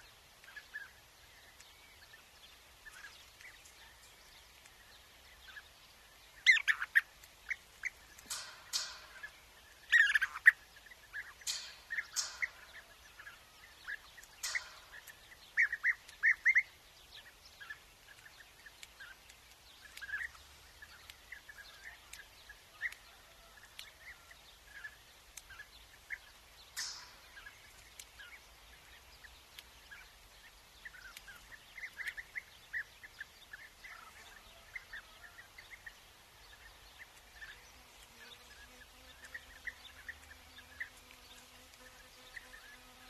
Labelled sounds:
European Bee-eater (Merops apiaster)